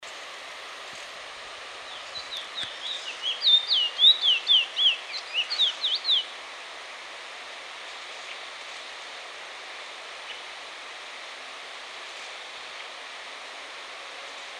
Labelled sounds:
Chestnut-bellied Seed Finch (Sporophila angolensis)
- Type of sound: song
- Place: Avispas, cerca de Villa Tunari, Chapare, Departamento de Cochabamba, Bolivia
- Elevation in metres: 380
- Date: 2000-02-19 08:50